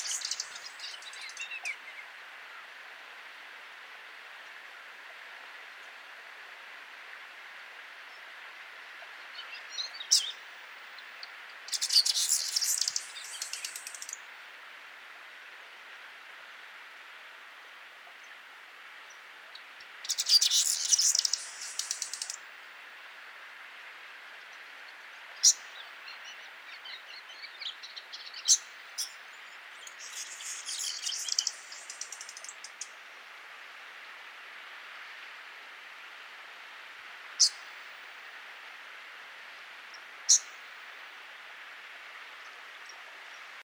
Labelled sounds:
Rüppell's Weaver (Ploceus galbula)
- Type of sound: call
- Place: Melka Ghebdu, Amhara, Ethiopia
- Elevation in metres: 1300
- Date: 2015-12-08